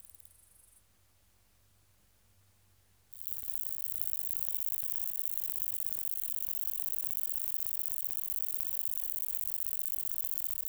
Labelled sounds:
Long-winged Conehead (Conocephalus fuscus)
- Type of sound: calling song